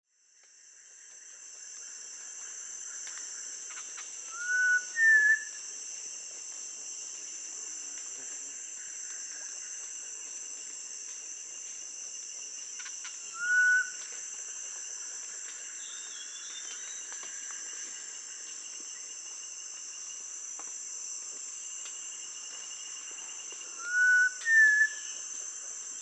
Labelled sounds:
White-tailed Alethe (Alethe diademata)
- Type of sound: song
- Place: Ankasa NR, Ghana
- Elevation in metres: 100
- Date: 2017-11-09 08:15